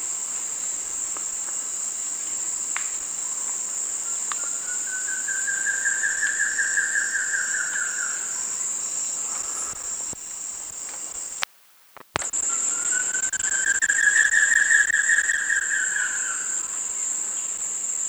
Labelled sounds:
Buff-throated Woodcreeper (Xiphorhynchus guttatus)
- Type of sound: song